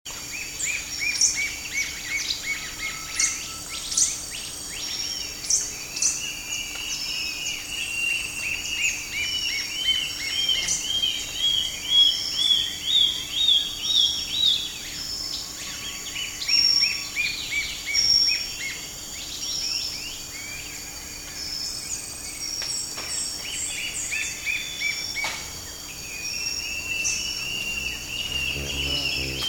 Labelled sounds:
White-flanked Antwren (Myrmotherula axillaris)
- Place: PNN Chiribiquete, cunaré- Amú, Colombia
- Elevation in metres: 350
- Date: 2001-01-02